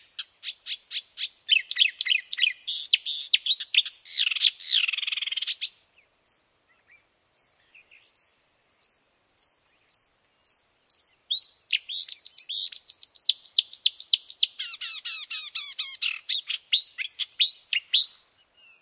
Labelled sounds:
Marsh Warbler (Acrocephalus palustris)